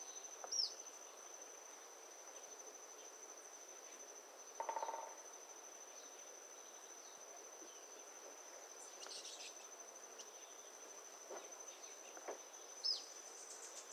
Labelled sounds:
Coopmans's Elaenia (Elaenia brachyptera)
- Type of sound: call
- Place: Pichincha: Mindo 1275 m, Ecuador
- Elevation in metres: 1300
- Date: 2023-10-09 11:00